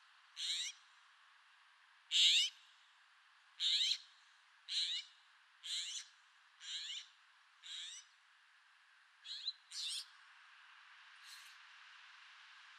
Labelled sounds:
Woodhouse's Scrub Jay (Aphelocoma woodhouseii)
- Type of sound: call